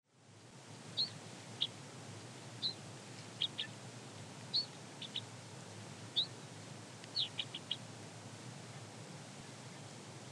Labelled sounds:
Grey-crowned Rosy Finch (Leucosticte tephrocotis)
- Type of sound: call
- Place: Mount Fremont Trail, Sunrise, Mount Rainier National Park, Pierce County, Washington, United States
- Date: 2012-07-22 09:00